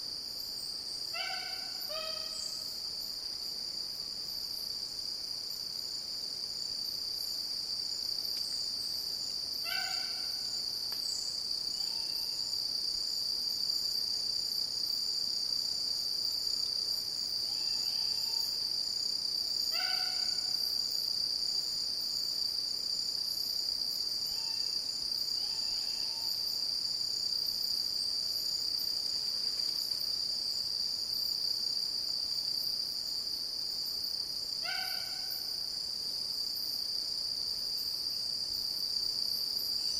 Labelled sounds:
Halmahera Paradise-crow (Lycocorax pyrrhopterus)
- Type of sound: song?
- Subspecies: morotensis
- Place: Primary hill forest, East Morotai, Morotai Island, North Maluku, Indonesia
- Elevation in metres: 630
- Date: 2014-07-08 12:08
- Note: 2 birds presumably responding to each other at the beginning of the recording, then just one bird calling